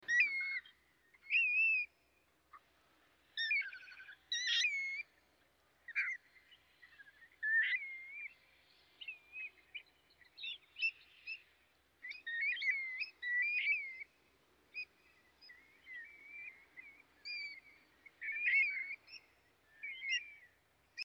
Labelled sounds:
Grey Plover (Pluvialis squatarola)
- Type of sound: call
- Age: adult
- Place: Hengsha Island, Shanghai, Chongming, China
- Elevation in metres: 0
- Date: 2019-11-12 13:15